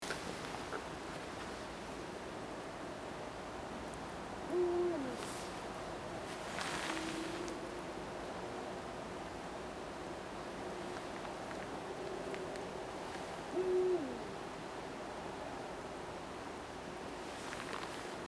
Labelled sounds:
Eurasian Eagle-Owl (Bubo bubo)
- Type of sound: call
- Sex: male
- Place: Dolný Kubín, Dolný Kubín, Žilina Region, Slovakia
- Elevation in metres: 50
- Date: 2013-02-28 20:30